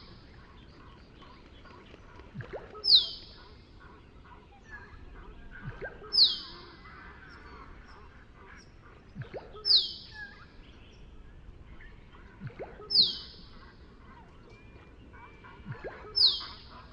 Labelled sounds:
Musk Duck (Biziura lobata)
- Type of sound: song